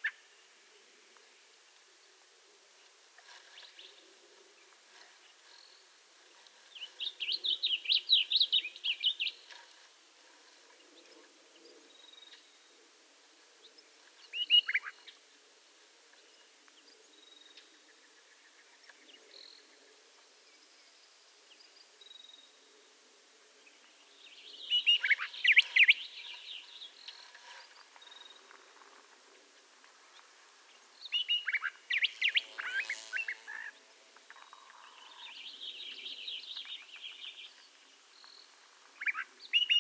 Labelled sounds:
Curve-billed Thrasher (Toxostoma curvirostre)